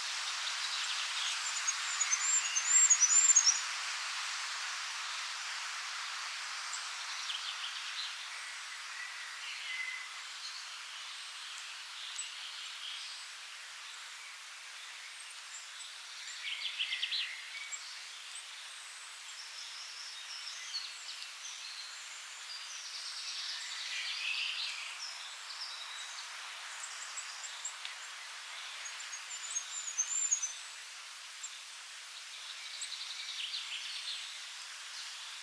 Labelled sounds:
Goldcrest (Regulus regulus)
- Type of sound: song